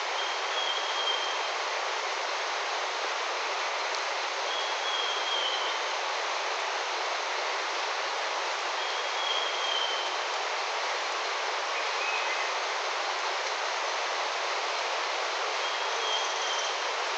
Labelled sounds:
Waller's Starling (Onychognathus walleri)
- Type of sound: call
- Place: Vikongwa camp and general area, Ndundulu, Udzungwa Mts, Tanzania
- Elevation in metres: 1445
- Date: 2018-11-01 12:08
- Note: Volume increase and high pass filter as well as aggressive low filter applied using Audacity